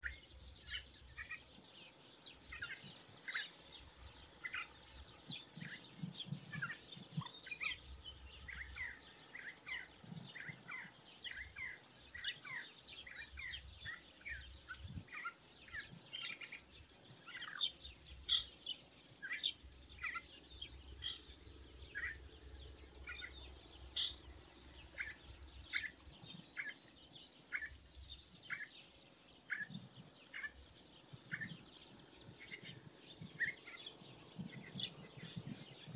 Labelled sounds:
Basra Reed Warbler (Acrocephalus griseldis)
- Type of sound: song
- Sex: male
- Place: Riyadh, Riyadh Province, Saudi Arabia
- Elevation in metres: 480
- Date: 2019-05-04 06:00
- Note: This is the second year in a row that I have recorded male Basra Reed Warblers singing in the reeds along the Riyadh River in Al Ha'ir. Last year I located three singing males in the same area. Unfortunately, this year I was only able to located a single male, which might have been on account of the fact that the habitat was less conducive (i.e. lower water level) summer 2019 compared to summer 2018. Intriguingly, there was a BB survey conducted there back in the 1990s and it was suspected then that the species may be breeding in the area